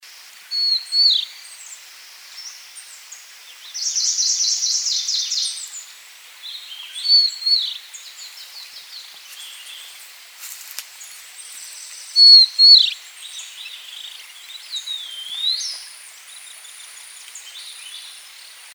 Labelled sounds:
Grey-hooded Fulvetta (Fulvetta cinereiceps)
- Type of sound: song
- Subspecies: cinereiceps
- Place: Wawu Shan (summit), Sichuan, China
- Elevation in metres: 2700
- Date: 2006-05-03 08:30